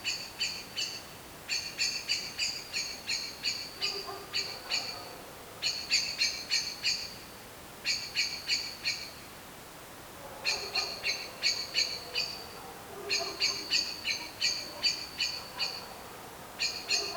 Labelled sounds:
Common Blackbird (Turdus merula)
- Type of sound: alarm call